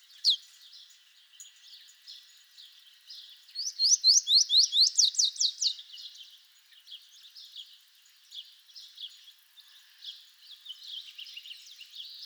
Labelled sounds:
Cinnamon-rumped Seedeater (Sporophila torqueola)